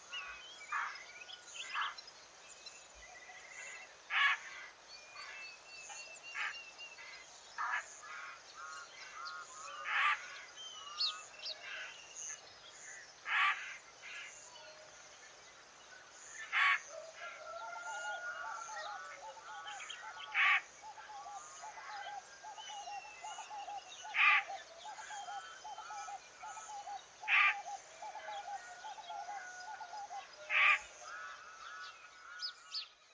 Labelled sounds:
Abyssinian Roller (Coracias abyssinicus)
- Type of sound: call